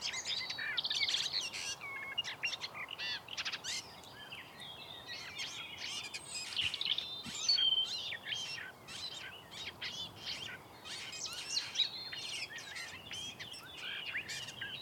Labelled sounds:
Garden Warbler (Sylvia borin)
- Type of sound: song